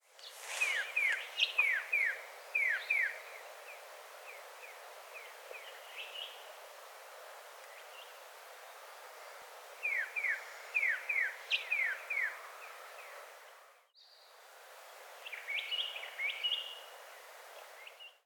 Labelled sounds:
White-plumed Honeyeater (Ptilotula penicillata)
- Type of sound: call, song
- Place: Mount Remarkable National Park (near Wilmington), South Australia, Australia
- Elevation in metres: 150
- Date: 2013-07-08 05:50
- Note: Several birds calling/singing in dawn chorus. Same recording session as XC241048 Recorded modified: noise removal, high-pass filtering